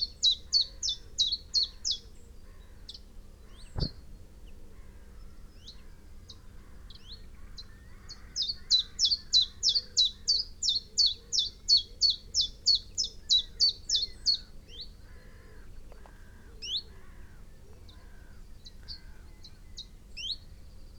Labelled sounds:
Common Chiffchaff (Phylloscopus collybita)